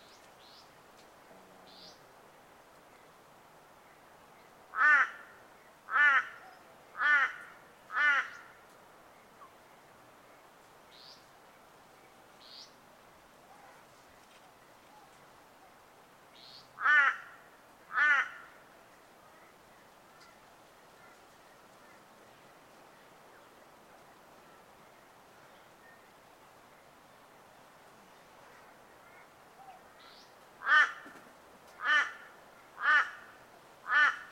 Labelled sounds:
Torresian Crow (Corvus orru)
- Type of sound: call